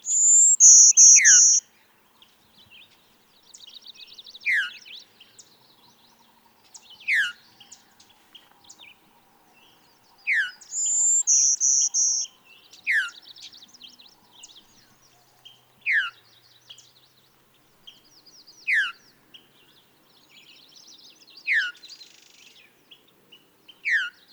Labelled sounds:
Golden-winged Warbler (Vermivora chrysoptera)
- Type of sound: song